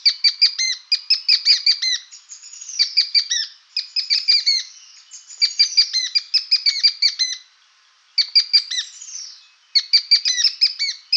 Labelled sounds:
Rusty-headed Spinetail (Synallaxis fuscorufa)
- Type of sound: song